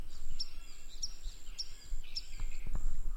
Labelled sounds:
Solitary Sandpiper (Tringa solitaria)
- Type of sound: call
- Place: Guyana Honey Pond, Karanambu Ranch, Guyana
- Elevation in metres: 100
- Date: 2010-03-19 17:25